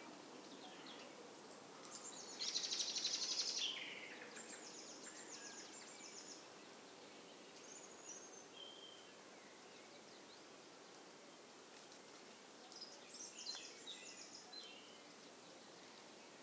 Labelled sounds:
Wood Warbler (Phylloscopus sibilatrix)
- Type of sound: song